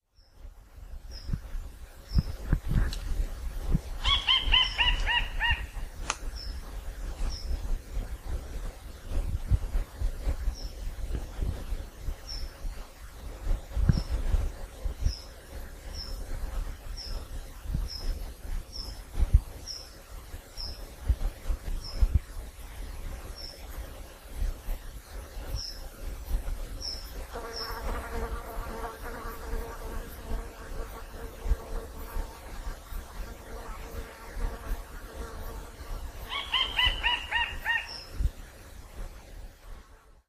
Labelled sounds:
Spot-tailed Sparrowhawk (Accipiter trinotatus)
- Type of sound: call
- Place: Gunung Rorekautimbu, Central Sulawesi, Indonesia
- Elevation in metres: 1700
- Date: 2012-06-04 07:00